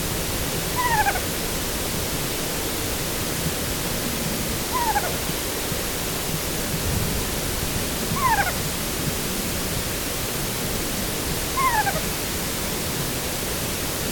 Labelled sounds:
Western Screech Owl (Megascops kennicottii)
- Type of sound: call
- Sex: female
- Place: Mile 8.95, Glendora Ridge Road, San Gabriel Mountains, Los Angeles County, California, United States
- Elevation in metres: 1300
- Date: 2018-05-06 21:26
- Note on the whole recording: Female solicitation calls recorded at a range of about 10 meters. Recorded on a north-facing slope with canyon live oak, bigcone Douglas-fir, California bay, and chaparral. Equipment: Sony PCM-M10, Sennheiser ME62, and a Telinga 0.56 m parabola (hand-held). Edits: trimmed and normalized to -3 dB